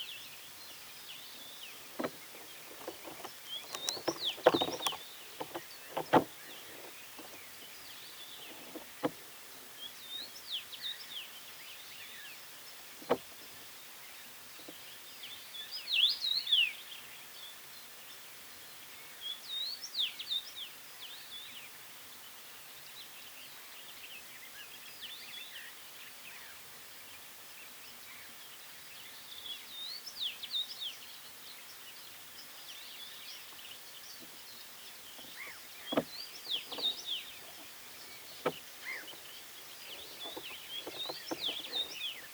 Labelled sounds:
Common Rosefinch (Carpodacus erythrinus)
- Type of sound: song